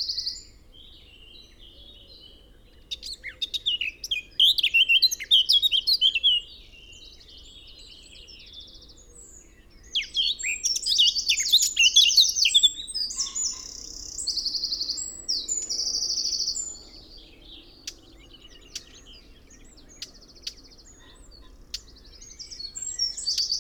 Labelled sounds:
Eurasian Blackcap (Sylvia atricapilla)